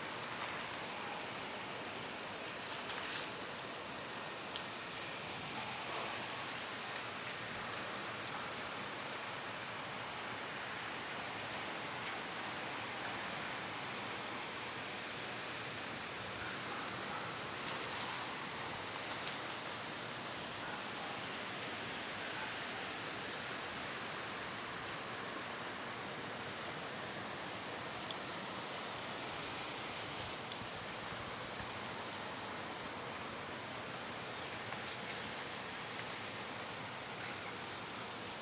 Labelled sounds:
Cape May Warbler (Setophaga tigrina)
- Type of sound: call